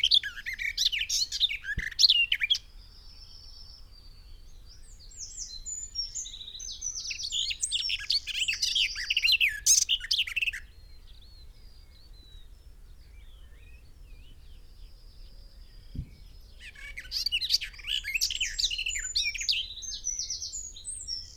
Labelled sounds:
Garden Warbler (Sylvia borin)
- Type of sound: song